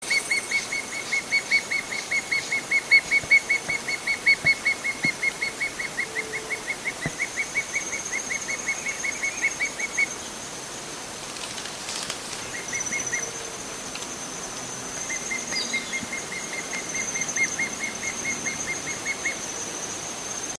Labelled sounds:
Great Black Hawk (Buteogallus urubitinga)
- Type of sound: call
- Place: Parque Estadual Lago Azul, Campo Mourao, Paraná, Brazil
- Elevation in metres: 700
- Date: 2012-12-01 17:30
- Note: Bird in flight above secondary forest, apparently raptor. First identified as Rupornis magnirostris. I'm still in doubt